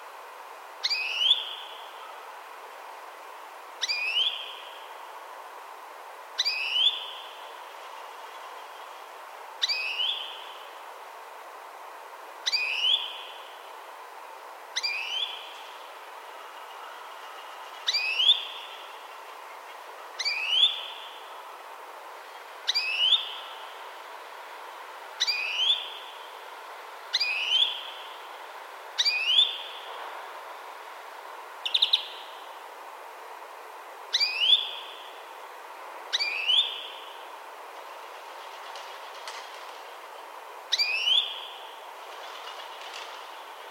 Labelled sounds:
European Greenfinch (Chloris chloris)
- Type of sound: call